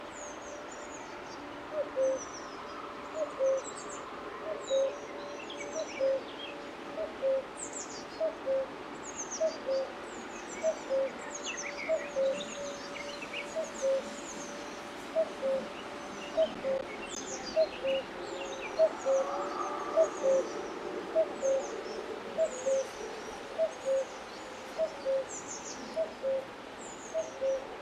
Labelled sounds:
Common Cuckoo (Cuculus canorus)
- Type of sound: song
- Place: Böttstein, Zurzach District, Aargau, Switzerland
- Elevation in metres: 320
- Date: 2022-05-30 11:30